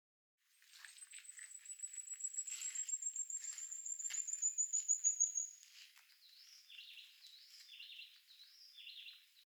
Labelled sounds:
Indigo Flowerpiercer (Diglossa indigotica)
- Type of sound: song
- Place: Milpe Bird Sanctuary MCF., Ecuador
- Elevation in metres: 1200
- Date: 2021-10-23 14:00